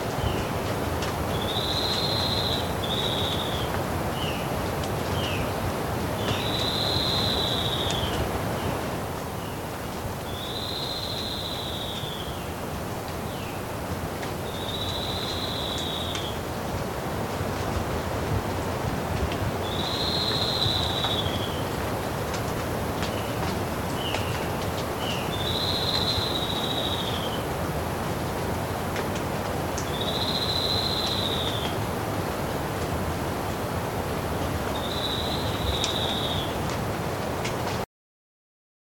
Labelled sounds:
Slaty-crowned Antpitta (Grallaricula nana)